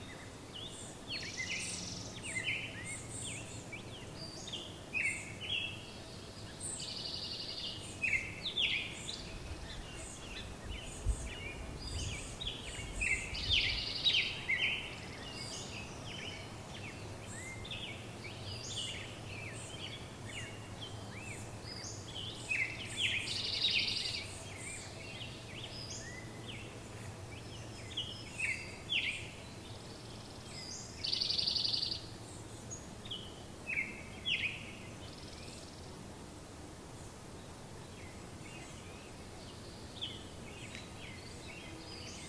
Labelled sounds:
Black-headed Grosbeak (Pheucticus melanocephalus)